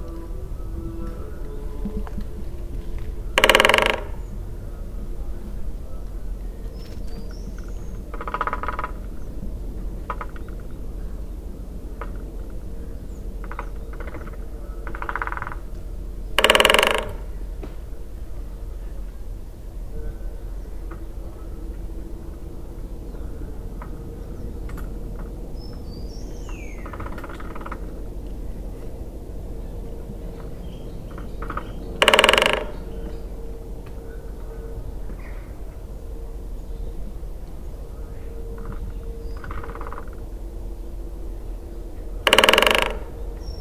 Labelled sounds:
Great Spotted Woodpecker (Dendrocopos major)
- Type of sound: drumming